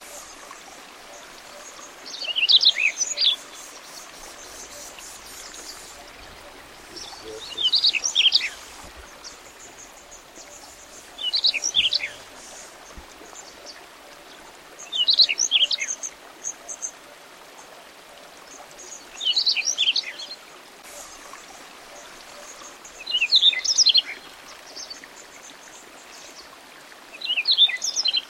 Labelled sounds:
Chinese Rubythroat (Calliope tschebaiewi)
- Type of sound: song
- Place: Kanda Shan Pass, Qinghai, China
- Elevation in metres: 4300
- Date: 2014-07-07 11:00